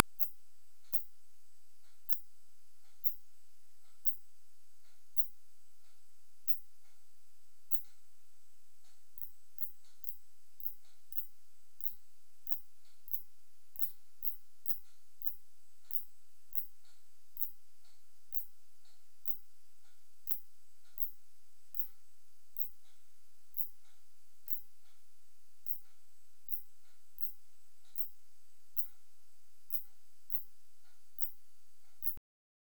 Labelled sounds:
Mediterranean Katydid (Phaneroptera nana)
- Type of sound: ? calling song
- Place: Baden-Württemberg, Heidelberg, 28 vii 2018, coll. Martina Heller, location:, Germany
- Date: 2018-08-01 04:43